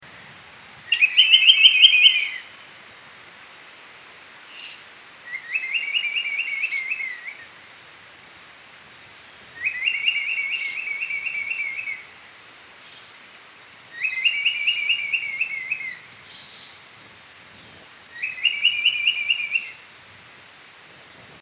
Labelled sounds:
Bright-rumped Attila (Attila spadiceus)
- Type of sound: song
- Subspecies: citreopyga
- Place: Tapir Valley NR, Volcan Tenorio NP, Alajuela, Costa Rica
- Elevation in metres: 700
- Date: 2019-02-05